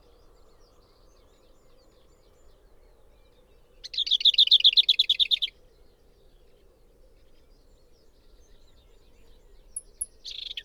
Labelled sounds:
Lesser Whitethroat (Curruca curruca)
- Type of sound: song